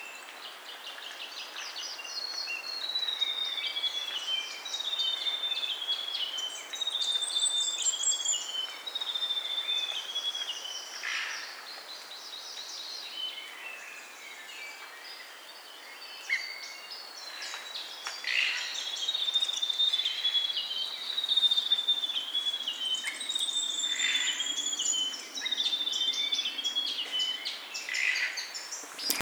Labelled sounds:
Grey Gerygone (Gerygone igata)
- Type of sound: song